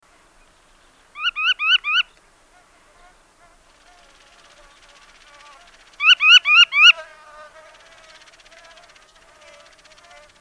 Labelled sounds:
Red Knot (Calidris canutus)
- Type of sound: song
- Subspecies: roselaari
- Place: Mile 34 Ridge, Teller Highway, Nome Census Area, Alaska, United States
- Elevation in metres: 190
- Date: 2014-06-22 13:00
- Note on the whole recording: natural vocalization; song during a prolong flight display from the same bird as in XC185585. This cut comprises the entire flight display bout, from take-off to landing. The wingbeats of the bird can be heard at various points during the cut as it comes closer to the mic